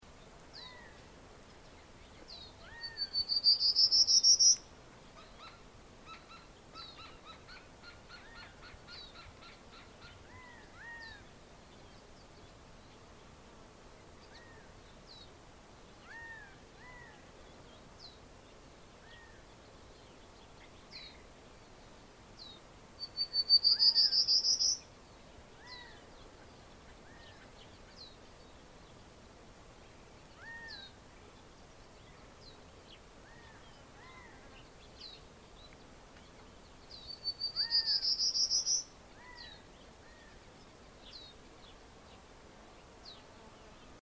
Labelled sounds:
Prairie Warbler (Setophaga discolor)
- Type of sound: song
- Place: Lower Sabino Creek, Pima Co. Arizona, United States
- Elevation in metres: 850
- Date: 2012-03-31 9:00